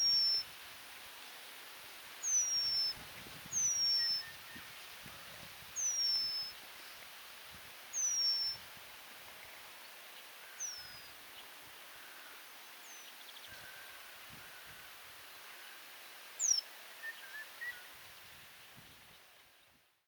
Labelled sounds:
Eurasian Penduline Tit (Remiz pendulinus)
- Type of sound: call